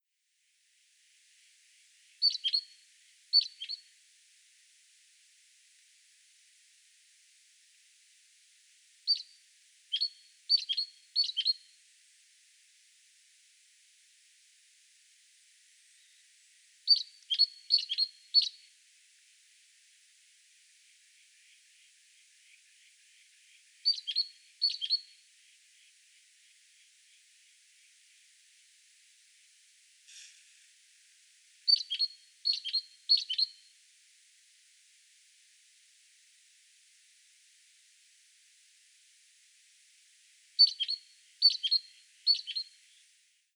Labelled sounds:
Grey-hooded Sierra Finch (Phrygilus gayi)
- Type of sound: duet, song
- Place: Minas de Paramillos, Villavicencio, Mendoza, Argentina
- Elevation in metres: 2800
- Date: 2018-10-15 08:30